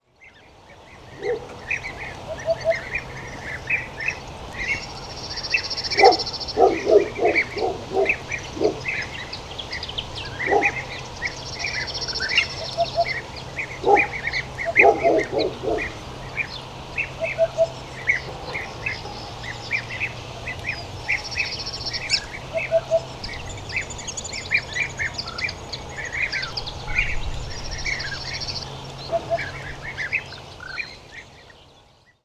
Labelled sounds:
Eurasian Hoopoe (Upupa epops)
- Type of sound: song
- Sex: male
- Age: adult
- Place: Rossano, Province of Cosenza, Calabria, Italy
- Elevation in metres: 80
- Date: 2022-05-07 18:18